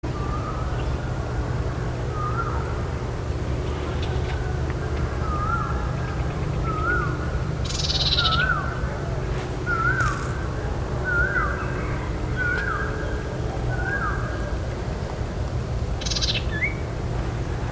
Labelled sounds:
Asian Koel (Eudynamys scolopaceus)
- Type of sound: song
- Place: Tambon Pran Buri, Amphoe Pran Buri, Chang Wat Prachuap Khiri Khan, Thailand
- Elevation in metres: 0
- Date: 2016-02-02 08:30